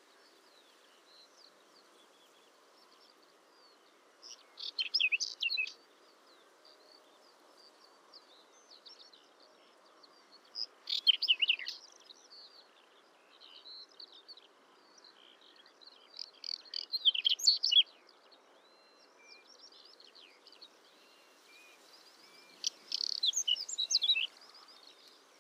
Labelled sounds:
Whinchat (Saxicola rubetra)
- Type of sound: song